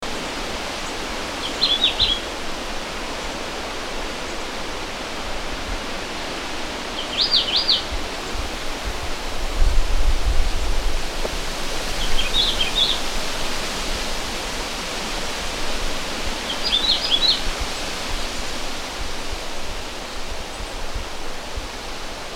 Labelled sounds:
Bianchi's Warbler (Phylloscopus valentini)
- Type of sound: song
- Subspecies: valentini
- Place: Hills west of Shuhe, near Lijiang, Yunnan (2580m), China
- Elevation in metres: 2750
- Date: 2012-06-09 11:00
- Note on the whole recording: This bird was found about 150-200m higher in altitude than Seicercus tephrocephalus XC111999 to XC111201. The simple song, lacking any trills, points to S. valentini